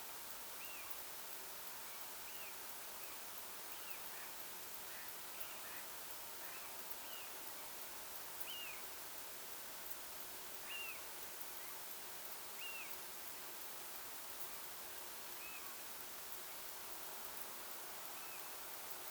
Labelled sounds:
Little Owl (Athene noctua)
- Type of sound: call, song
- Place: Villepreux, Yvelines, Île-de-France, France
- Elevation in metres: 80
- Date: 2020-03-27 05:00